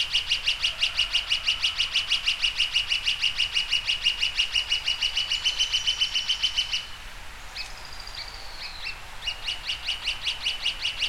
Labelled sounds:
Planalto Woodcreeper (Dendrocolaptes platyrostris)
- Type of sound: song